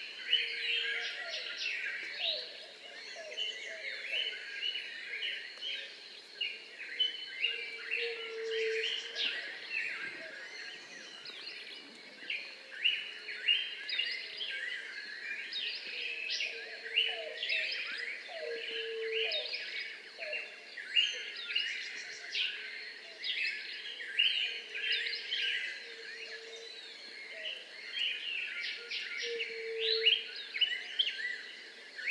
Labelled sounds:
Yellow-billed Cuckoo (Coccyzus americanus)